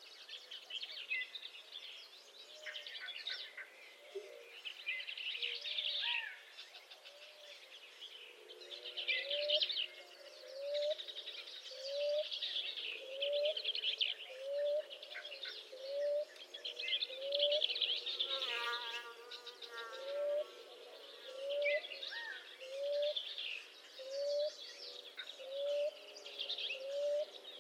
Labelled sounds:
Common Ground Dove (Columbina passerina)
- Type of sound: song